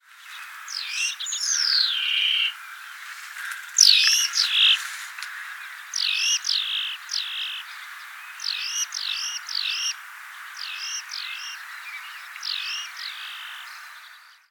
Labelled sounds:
New Zealand Pipit (Anthus novaeseelandiae)
- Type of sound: song
- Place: Campbell Island, New Zealand
- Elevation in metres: 80
- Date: 2017-11-22 15:15
- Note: Recording equipment: Marantz PMD-661 mkIII / Sennheiser ME 67 Recording modified with Audacity 2.2.0: - normalized (-1.0 dB) - high pass filter : 1500 Hz / rolloff 24 dB - fade in / fade out